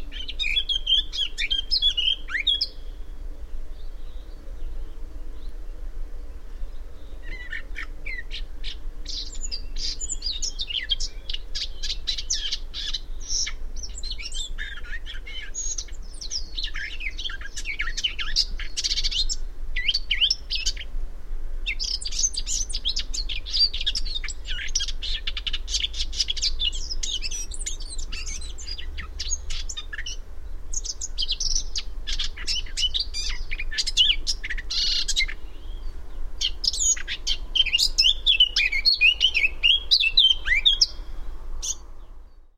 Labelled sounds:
Eurasian Blackcap (Sylvia atricapilla)
- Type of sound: song